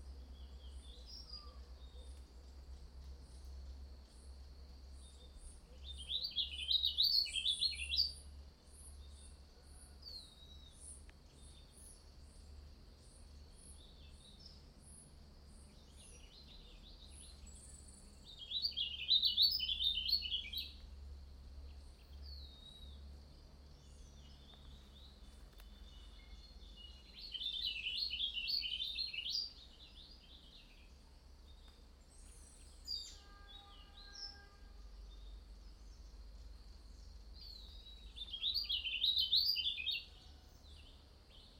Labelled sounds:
Brown-capped Vireo (Vireo leucophrys)
- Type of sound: song